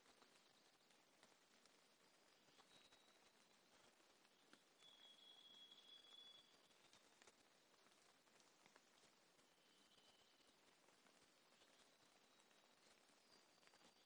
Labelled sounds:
Varied Thrush (Ixoreus naevius)
- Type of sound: song